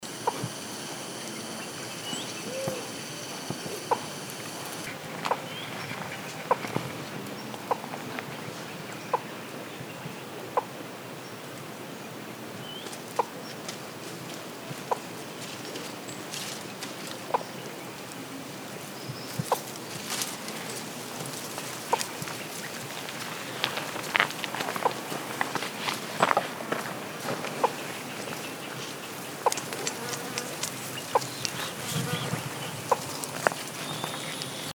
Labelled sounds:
Green-billed Malkoha (Phaenicophaeus tristis)
- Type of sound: call
- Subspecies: tristis
- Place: Bokor National Park, road up to top, Kampot Province, Cambodia
- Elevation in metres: 750
- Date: 2013-03-02 15:52
- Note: This cut has been edited to remove noisy sections